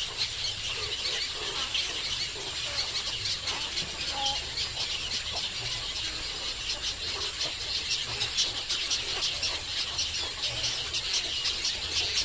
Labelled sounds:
Western Cattle Egret (Bubulcus ibis)
- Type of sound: song